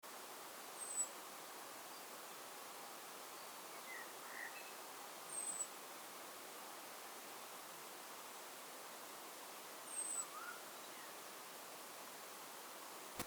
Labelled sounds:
European Robin (Erithacus rubecula)
- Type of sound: call
- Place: Bobingen / Schwettinger -in Bayern, Germany
- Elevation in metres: 516
- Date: 2018-07-09 13:00